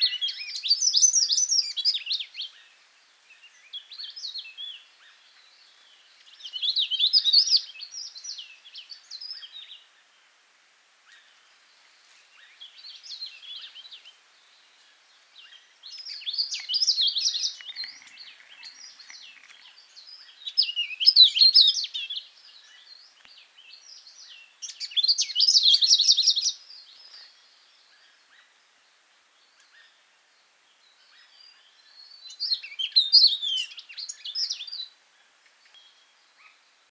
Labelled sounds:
Lompobattang Leaf Warbler (Phylloscopus sarasinorum)
- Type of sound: song